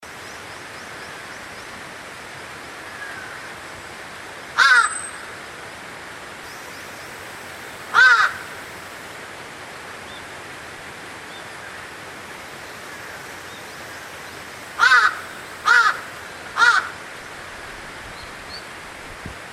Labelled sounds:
Large-billed Crow (Corvus macrorhynchos)
- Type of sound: call
- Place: Kunigami, Okinawa Prefecture, Japan
- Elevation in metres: 170
- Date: 2014-08-10 06:30